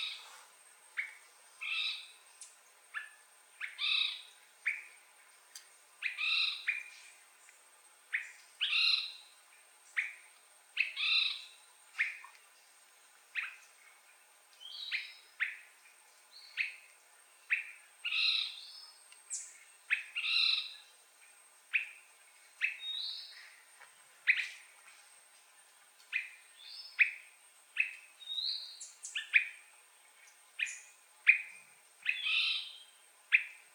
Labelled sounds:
Swainson's Thrush (Catharus ustulatus)
- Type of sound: call